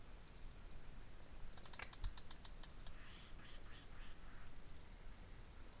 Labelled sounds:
Baillon's Crake (Zapornia pusilla)
- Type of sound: alarm call
- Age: adult
- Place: Arrondissement d'Abbeville (near Ponthoile), Somme, Hauts-de-France, France
- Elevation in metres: 0
- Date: 2021-06-26 00:36
- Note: This is most likely a territorial call. Two adulte utters a few meters each others this call juste after a playback of the male song